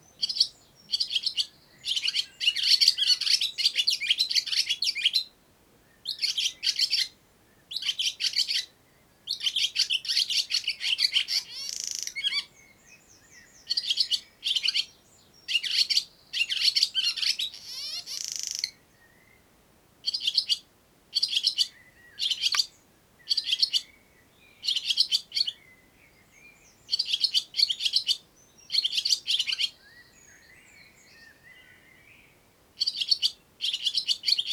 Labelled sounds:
Barn Swallow (Hirundo rustica)
- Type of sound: call